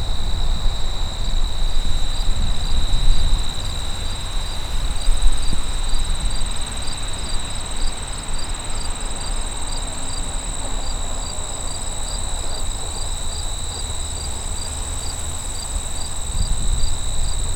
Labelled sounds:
Black-horned tree cricket (Oecanthus nigricornis)
- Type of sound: calling song
- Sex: male
- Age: adult
- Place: Croton Point Park, Croton-on-Hudson, Westchester County, New York, United States
- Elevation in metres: 30
- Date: 2023-09-22 14:11
- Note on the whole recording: Two males, one the same as previous. Windy and partly cloudy. Ambient temperature may not reflect cricket's temperature